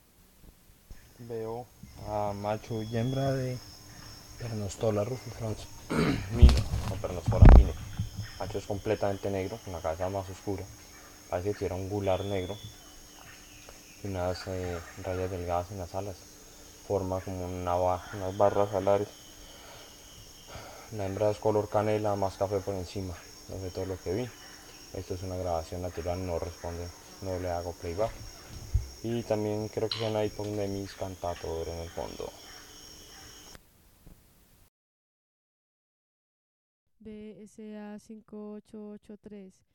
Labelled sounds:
Black-headed Antbird (Percnostola rufifrons)